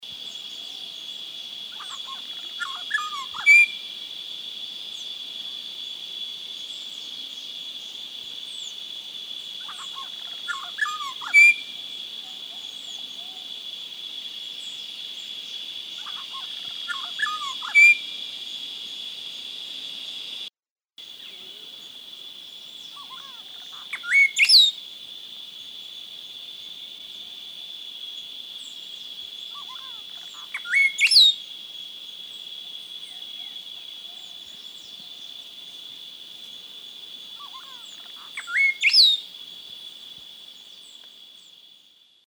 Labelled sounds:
Golden-winged Cacique (Cacicus chrysopterus)
- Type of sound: song, song while displaying
- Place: Serra do Mar State Park. Santa Virgínia, Brazil
- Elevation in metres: 900
- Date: 1997-12-12 08:00